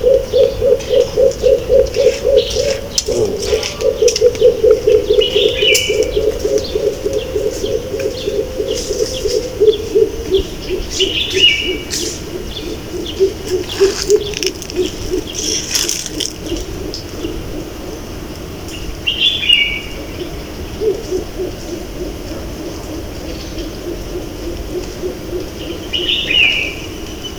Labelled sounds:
Speckled Pigeon (Columba guinea)